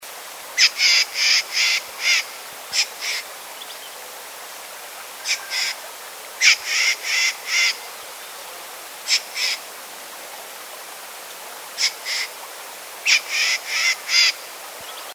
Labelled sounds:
Fasciated Wren (Campylorhynchus fasciatus)
- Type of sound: call
- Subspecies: pallescens
- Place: Parque Nacional Machalilla, Manabí, Ecuador
- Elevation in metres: 20
- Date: 2001-07-28 17:00